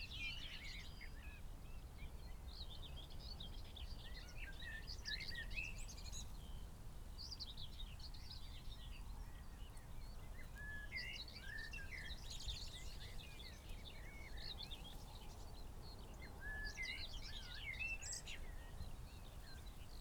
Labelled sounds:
Common Whitethroat (Curruca communis)
- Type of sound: song